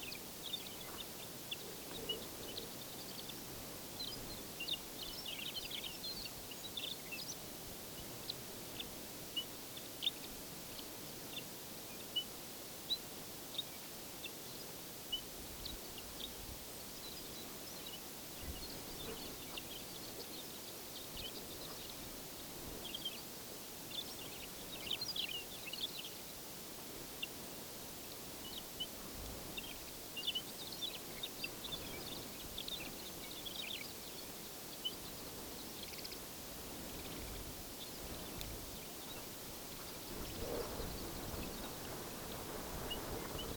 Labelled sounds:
Thick-billed Longspur (Rhynchophanes mccownii)